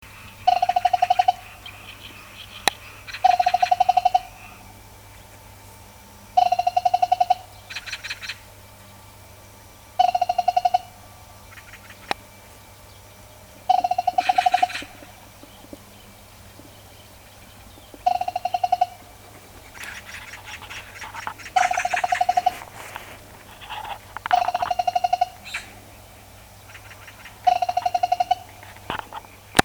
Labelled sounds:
Band-bellied Crake (Zapornia paykullii)
- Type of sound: song
- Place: Khasan, Khasanskiy rayon, Primorskiy kray, Russian Federation
- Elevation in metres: 10
- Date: 2016-06-26 22:00